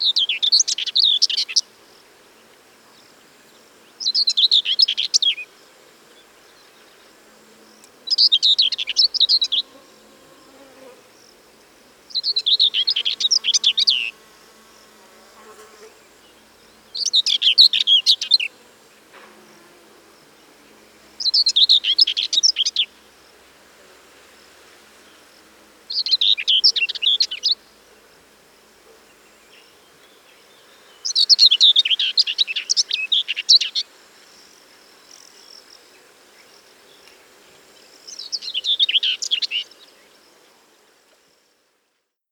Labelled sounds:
Common Whitethroat (Curruca communis)
- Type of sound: song